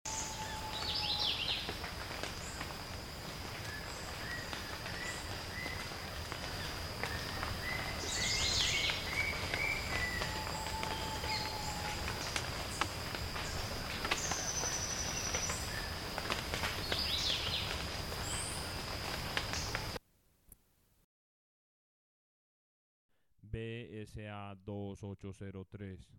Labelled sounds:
Dusky-capped Greenlet (Pachysylvia hypoxantha)
- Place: PNN Chiribiquete, cuñaré, Colombia
- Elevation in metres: 350
- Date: 2000-01-11